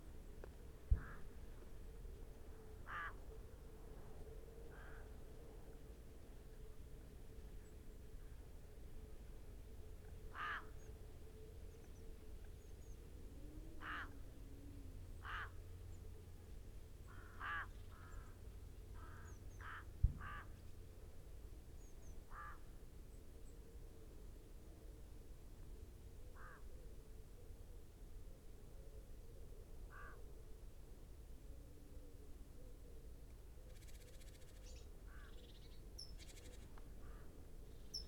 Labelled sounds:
Rook (Corvus frugilegus)
- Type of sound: call, flight call
- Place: Ryedale District (near West Lutton), North Yorkshire, England, United Kingdom
- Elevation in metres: 100
- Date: 2019-01-05 08:48